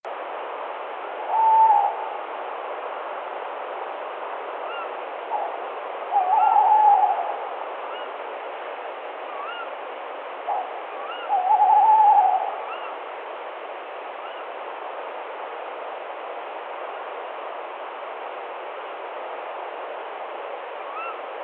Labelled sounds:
Tawny Owl (Strix aluco)
- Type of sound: call, song
- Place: Gedser, Danmarksgade, Denmark
- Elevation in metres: 8
- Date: 2009-02-14 06:28
- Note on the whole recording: Aggressive filtering option 'high pass' used in Audacity. In addition, a volume increase applied. A number of different calls-song types can be heard - from what sounds like three birds